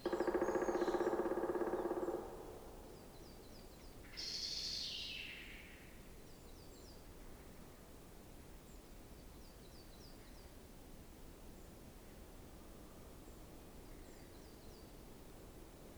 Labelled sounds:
Black Woodpecker (Dryocopus martius)